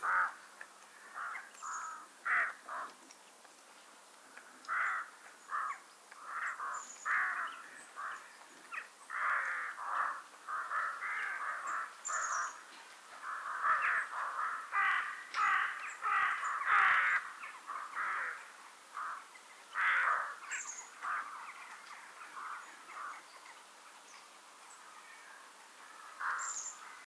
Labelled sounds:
Rook (Corvus frugilegus)
- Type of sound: call, flight call
- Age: adult, juvenile
- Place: Lengenfeld (near Pürgen), Landsberg/Lech, Oberbayern, Bayern, Germany
- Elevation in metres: 650
- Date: 2020-12-26 12:15
- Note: big flocks of Rooks , together with Western Jackdaws, fly over a little field forest, some Rooks in trees. In 00:14 call of Corvus corone